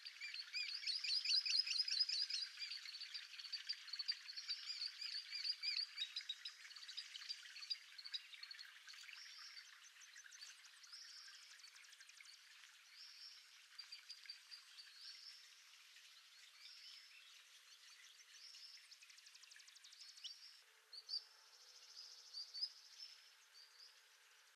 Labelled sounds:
Solitary Sandpiper (Tringa solitaria)
- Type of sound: call